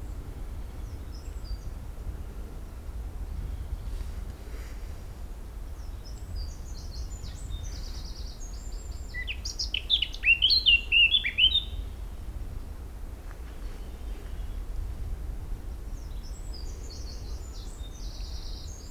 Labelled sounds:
Eurasian Blackcap (Sylvia atricapilla)